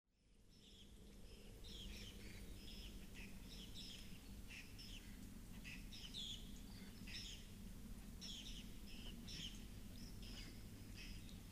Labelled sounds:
Whiskered Tern (Chlidonias hybrida)
- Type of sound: call, flight call
- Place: Akcja Siemianowka Bird Ringing Station (near Siemianowka), Podlaskie Voivodeship, Poland
- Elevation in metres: 150
- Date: 2021-08-31 22:00